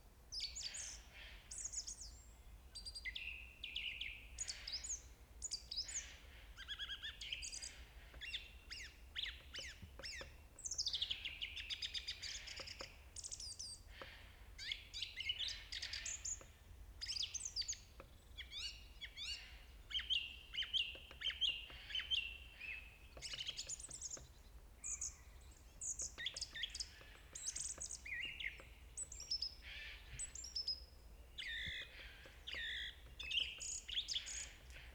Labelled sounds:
Song Thrush (Turdus philomelos)
- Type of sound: song